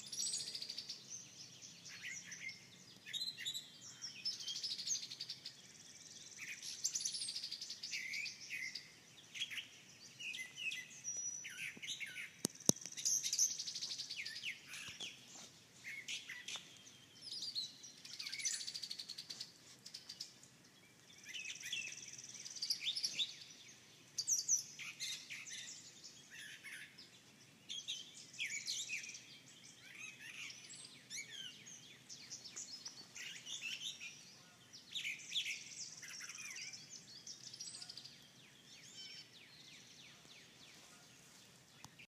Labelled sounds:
Brown Thrasher (Toxostoma rufum)
- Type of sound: song